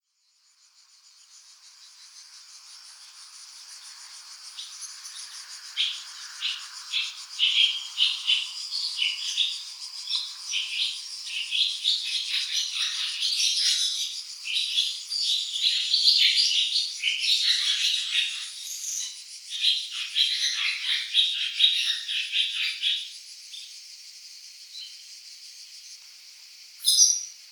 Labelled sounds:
Barn Swallow (Hirundo rustica)
- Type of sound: flight call, song
- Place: Achaia, Western Greece, Peloponnisos Dytiki Ellada ke Ionio, Greece
- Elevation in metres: 0
- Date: 2017-08-03 09:14
- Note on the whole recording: Nesting in abandoned wooden houses